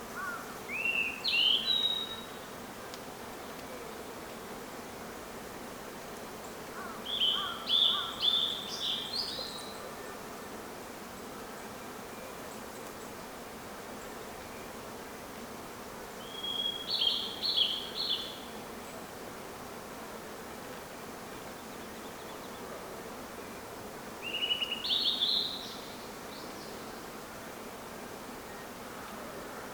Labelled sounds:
Yellow-rumped Flycatcher (Ficedula zanthopygia)
- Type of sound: song